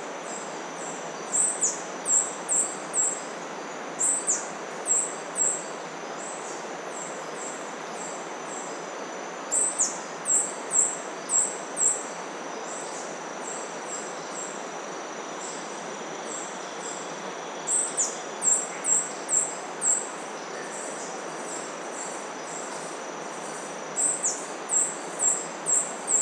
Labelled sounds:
White-chinned Sapphire (Chlorestes cyanus)
- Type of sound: song